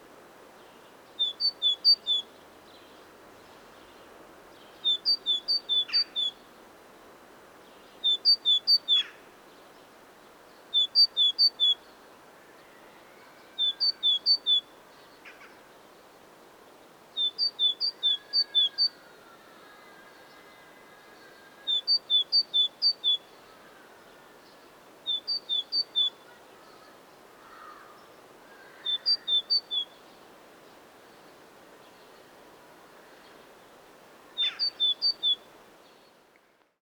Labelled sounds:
Great Tit (Parus major)
- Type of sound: song